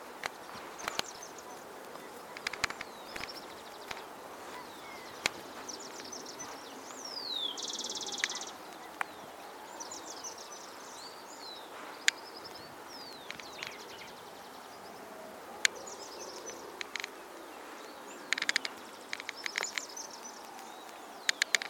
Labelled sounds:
Black Flowerpiercer (Diglossa humeralis)
- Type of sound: song
- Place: Cundinamarca, Bogotá D.C., Parque La Florida, Colombia
- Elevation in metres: 2500
- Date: 2016-05-04 08:40
- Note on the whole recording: Singing softly from dense shrubs at south edge of property, adjacent to the Bogota River. The Rufous-collared Sparrow songs are much louder. There is an unidentified song or partial song in the background at 0:13. If anyone knows what this is, please comment. Recording edited for clarity